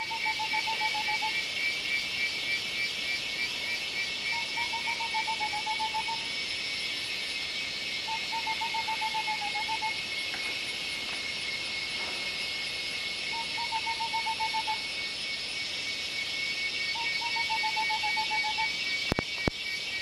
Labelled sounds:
Grey-hooded Babbler (Cyanoderma bicolor)
- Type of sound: song
- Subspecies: bicolor
- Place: Rainforest Discovery Centre, Sabah, Malaysia
- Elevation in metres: 50
- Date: 2019-08-03 12:00